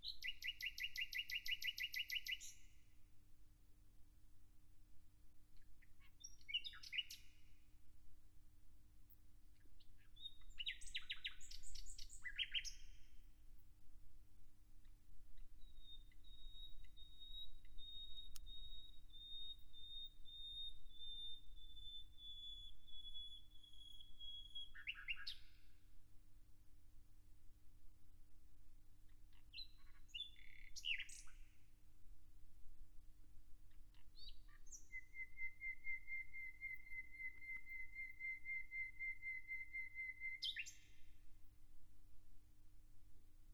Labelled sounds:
Common Nightingale (Luscinia megarhynchos)
- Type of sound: song